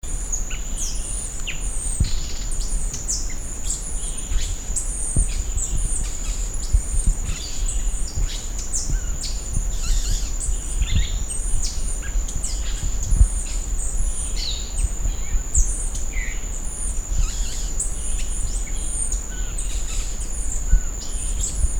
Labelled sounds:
Violaceous Euphonia (Euphonia violacea)
- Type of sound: mimic
- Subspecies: aurantiicollis
- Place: Taquara - Belmonte, Bahia, Brazil
- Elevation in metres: 220
- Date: 2012-10-24 06:00